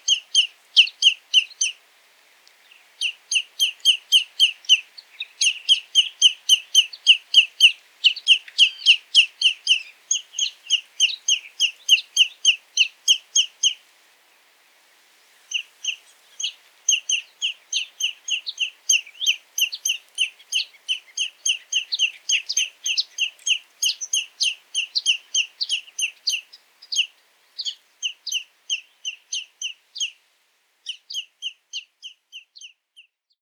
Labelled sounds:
Lesser Yellowlegs (Tringa flavipes)
- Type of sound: alarm call